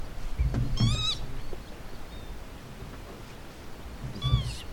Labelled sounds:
Northern Lapwing (Vanellus vanellus)
- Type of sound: flight call
- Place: Minsmere RSPB, Suffolk, United Kingdom
- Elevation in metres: 0
- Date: 2020-08-16 12:09
- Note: Recorded flying around the West Scrape using a Tascam DR-05X recorder